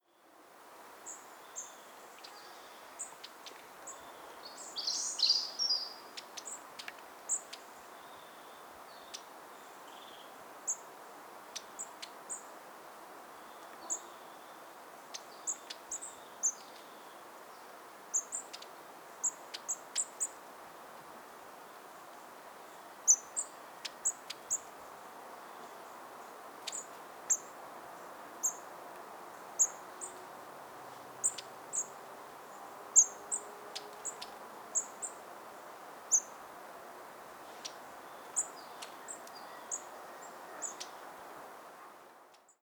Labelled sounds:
Long-tailed Tit (Aegithalos caudatus)
- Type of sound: call
- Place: Mercantour National Park (near Breil-sur-Roya), Alpes-Maritimes, Provence-Alpes-Côte d'Azur, France
- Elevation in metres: 750
- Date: 2015-04-06 15:00
- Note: High-pass filter (1250Hz, 6dB)